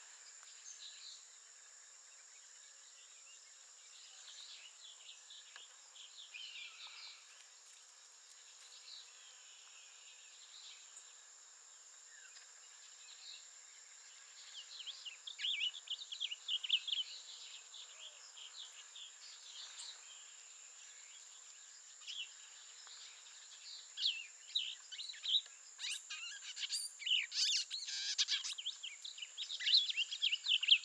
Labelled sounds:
Cassin's Vireo (Vireo cassinii)